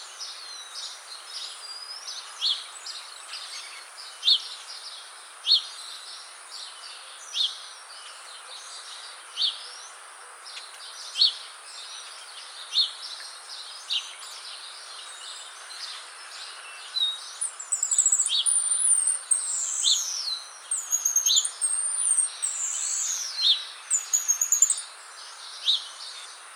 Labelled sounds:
Bronzed Cowbird (Molothrus aeneus)